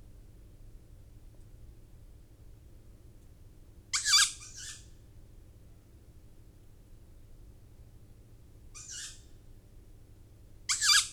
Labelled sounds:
Tawny Owl (Strix aluco)
- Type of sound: call